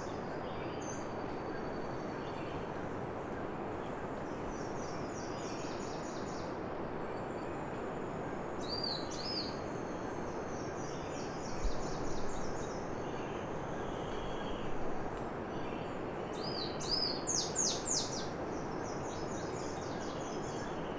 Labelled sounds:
Choco Brushfinch (Atlapetes crassus)
- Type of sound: song